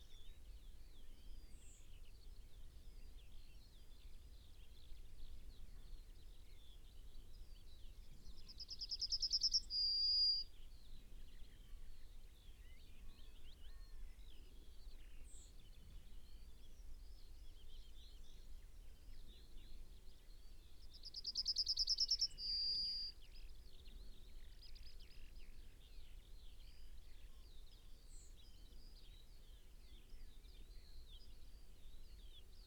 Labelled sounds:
Yellowhammer (Emberiza citrinella)
- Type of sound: song